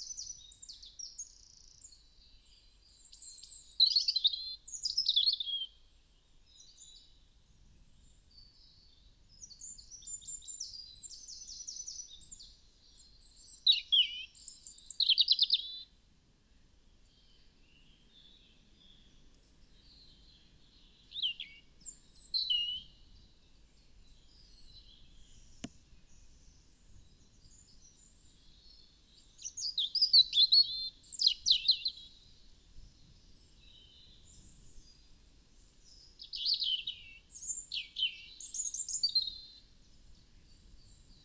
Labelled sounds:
European Robin (Erithacus rubecula)
- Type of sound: song